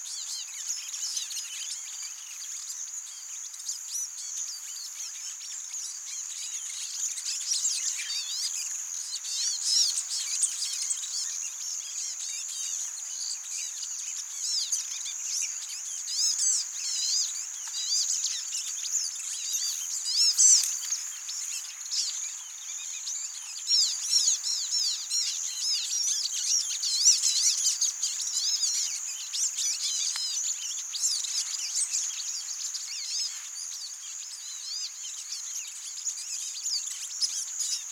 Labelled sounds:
Nile Valley Sunbird (Hedydipna metallica)